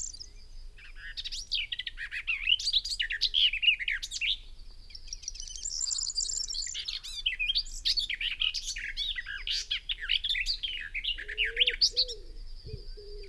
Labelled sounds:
Garden Warbler (Sylvia borin)
- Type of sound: song